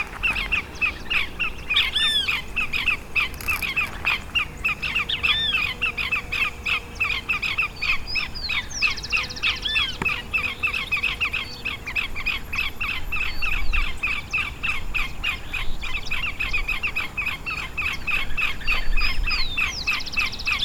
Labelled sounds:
Lesser Yellowlegs (Tringa flavipes)
- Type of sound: call
- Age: adult
- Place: Arroyo Ludueña, Funes, Santa Fe, Argentina
- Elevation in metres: 20
- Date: 2023-10-21 12:18
- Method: in the hand
- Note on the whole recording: Individuo vocalizando en el Arroyo Ludueña. Calling in the Ludueña river